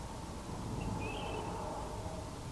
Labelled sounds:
Water Rail (Rallus aquaticus)
- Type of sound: nocturnal flight call
- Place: Hasselt, Zwartewaterland, Overijssel, Netherlands
- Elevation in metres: 0
- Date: 2020-03-24 23:30